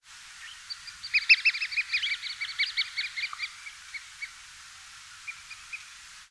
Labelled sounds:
Common Miner (Geositta cunicularia)
- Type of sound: call
- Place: Pomacocha Lake, Junín, Peru
- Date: 2008-08-08 07:45
- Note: ID certainty 100%. (Archiv. tape 539 side A track 30 seq. A)